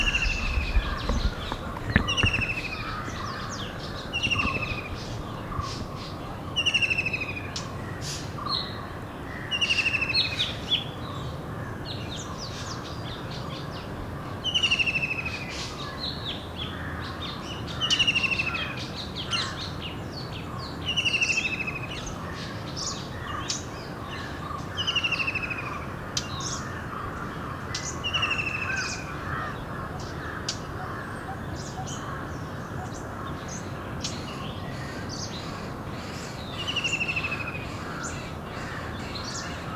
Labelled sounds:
White-throated Kingfisher (Halcyon smyrnensis)
- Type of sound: song
- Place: Indian Institute of Science Bangalore (near Bengaluru), Bangalore Urban, Karnataka, India
- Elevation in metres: 950
- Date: 2019-04-07 08:00